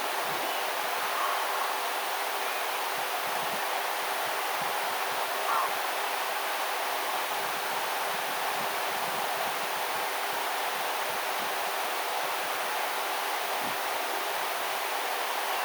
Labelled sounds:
Eurasian Bittern (Botaurus stellaris)
- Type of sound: nocturnal flight call